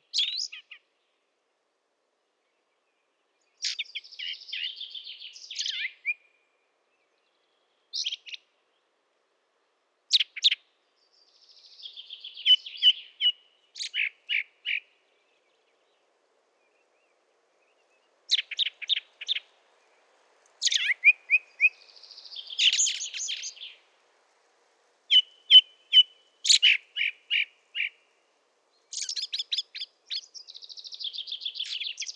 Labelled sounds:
Ring Ouzel (Turdus torquatus)
- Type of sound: song